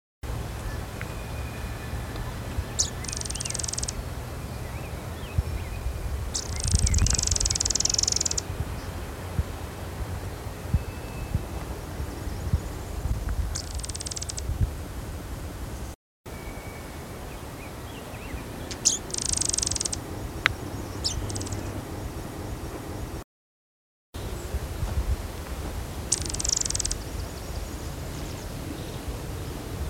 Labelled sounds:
Blue-headed Sapphire (Chrysuronia grayi)
- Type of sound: call, calls
- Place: Imbabura: 13 km N Salinas, Ecuador
- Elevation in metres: 1540
- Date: 2012-02-26